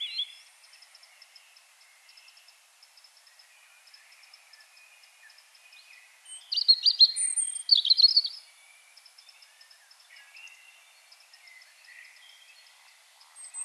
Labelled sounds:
European Robin (Erithacus rubecula)
- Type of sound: song